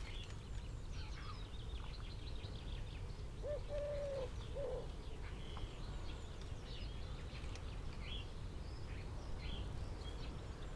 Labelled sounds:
Common Chaffinch (Fringilla coelebs)
- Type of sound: song